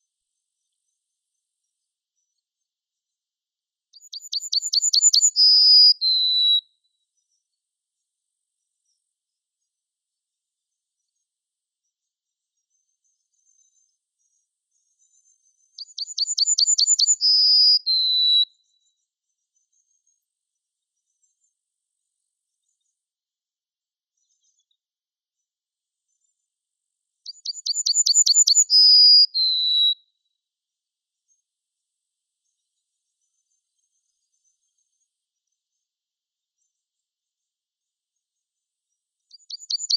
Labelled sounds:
Yellowhammer (Emberiza citrinella)
- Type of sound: song